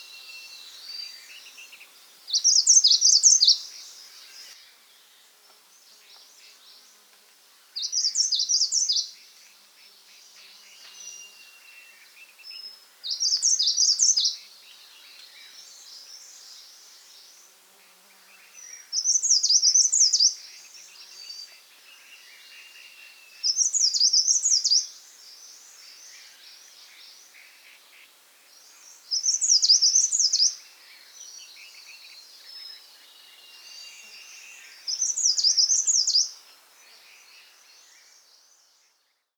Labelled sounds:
Davison's Leaf Warbler (Phylloscopus intensior)
- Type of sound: song